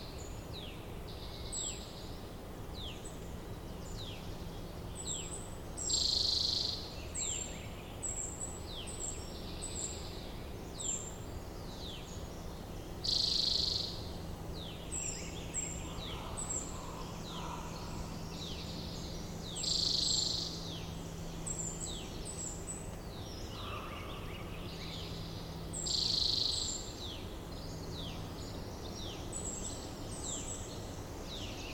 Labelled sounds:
Hutton's Vireo (Vireo huttoni)
- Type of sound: call
- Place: Olympia, Thurston County, Washington, United States
- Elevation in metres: 70
- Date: 2019-06-09 05:35
- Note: Starting from the beginning of the recording and throughout there are single note calls that exhibit a downward slope in appearance. They continue with approx. one second intervals in between. I know that there is a PUFI present, but I thought that these single note calls were a Hutton's vireo. Is there anyone with more experience to verify this? Or are these single notes the PUFI as well? Thank you